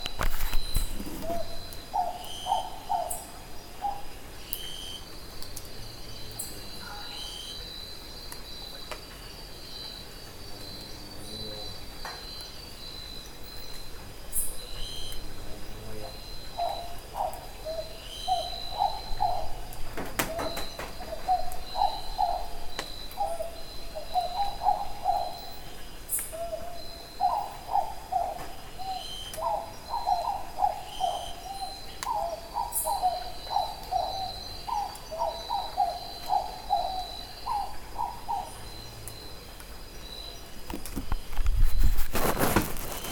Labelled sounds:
Luzon Hawk-Owl (Ninox philippensis)
- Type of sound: call
- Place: sibaliw, Philippines
- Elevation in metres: 800
- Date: 2017-03-21 20:00